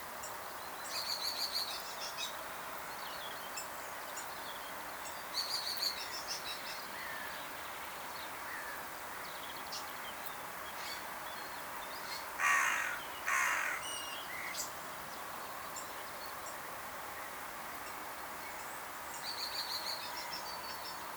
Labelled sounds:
Common Starling (Sturnus vulgaris)